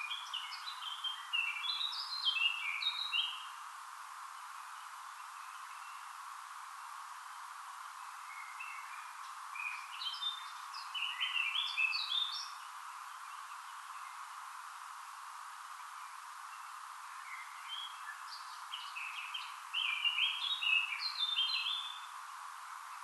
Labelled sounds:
Eurasian Blackcap (Sylvia atricapilla)
- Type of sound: song